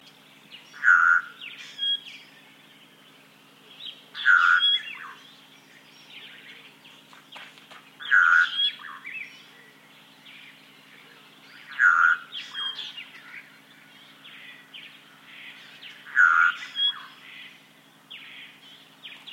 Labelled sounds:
Slate-colored Boubou (Laniarius funebris)
- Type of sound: song
- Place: Kisongo, Arusha, Tanzania
- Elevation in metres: 1400
- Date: 2011-11-26 06:30
- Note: Zoom H4n Røde videomic